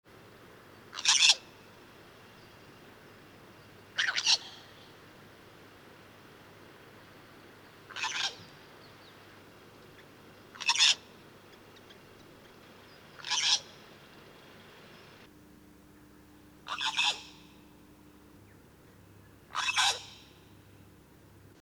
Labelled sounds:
Yellow Wattlebird (Anthochaera paradoxa)
- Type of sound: call
- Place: Derwent Bridge, Walls of Jerusalem NP Tas, Australia
- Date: 2012-01-05 07:42